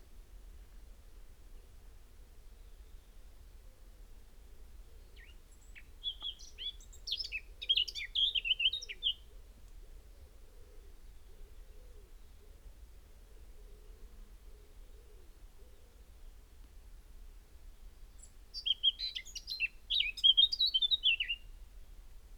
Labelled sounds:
Eurasian Blackcap (Sylvia atricapilla)
- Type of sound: song